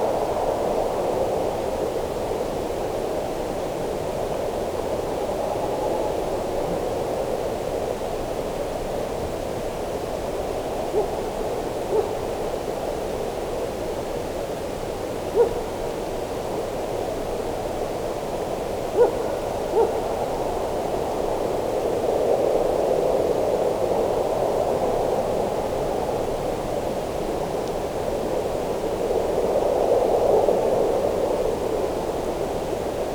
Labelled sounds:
Ural Owl (Strix uralensis)